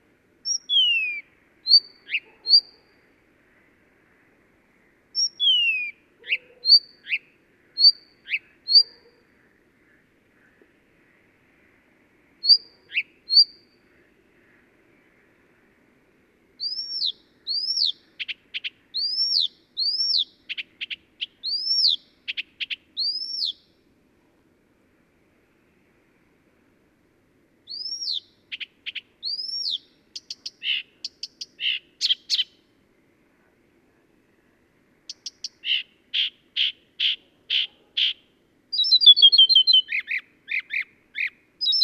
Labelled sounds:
Blyth's Reed Warbler (Acrocephalus dumetorum)
- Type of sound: song